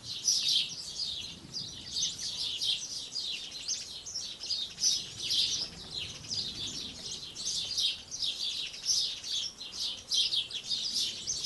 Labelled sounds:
House Sparrow (Passer domesticus)